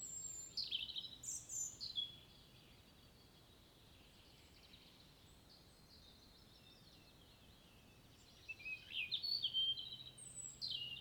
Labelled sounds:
European Robin (Erithacus rubecula)
- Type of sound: song